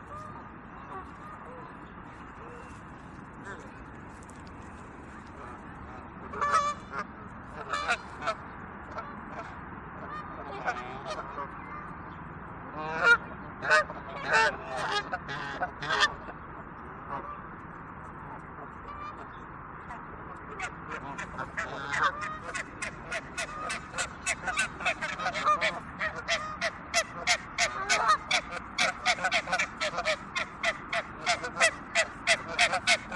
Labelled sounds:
Canada Goose (Branta canadensis)
- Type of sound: call